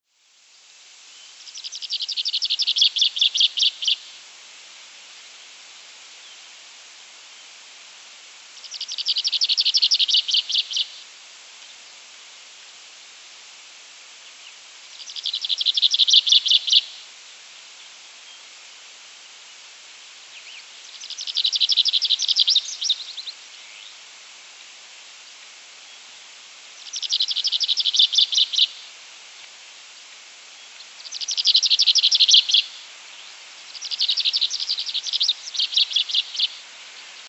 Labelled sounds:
Greenish Yellow Finch (Sicalis olivascens)
- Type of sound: song
- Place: Quillacolla, Cochabamba, Bolivia
- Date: 1997-03-30